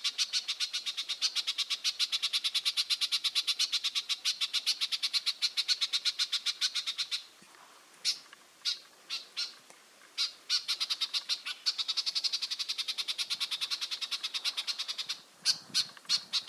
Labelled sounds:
Yemen Warbler (Curruca buryi)
- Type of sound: alarm call